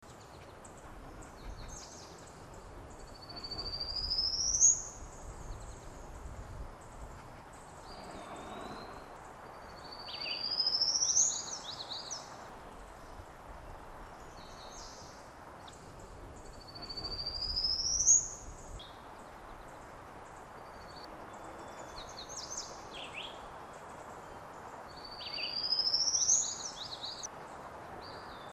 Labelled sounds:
Prairie Warbler (Setophaga discolor)
- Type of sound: song
- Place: Hinsdale, NH, USA, United States
- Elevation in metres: 300
- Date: 2010-06-17 17:58